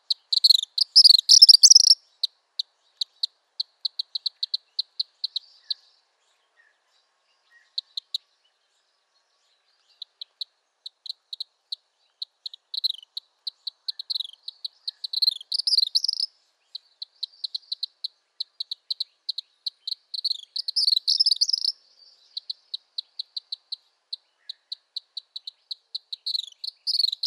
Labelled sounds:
Tropical Kingbird (Tyrannus melancholicus)
- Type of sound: song